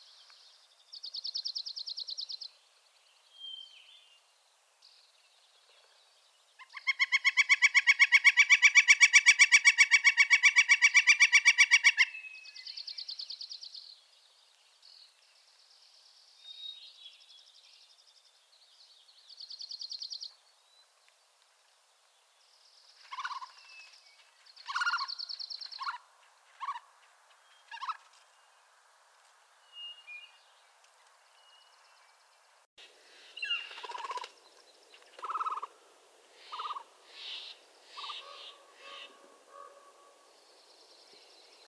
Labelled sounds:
Northern Flicker (Colaptes auratus)